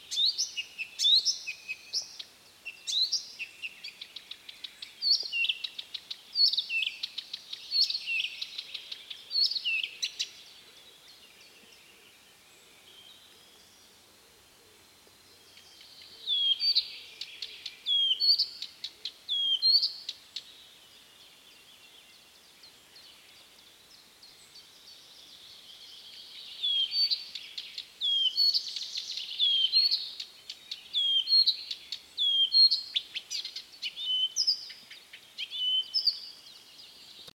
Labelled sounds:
Blyth's Reed Warbler (Acrocephalus dumetorum)
- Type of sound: song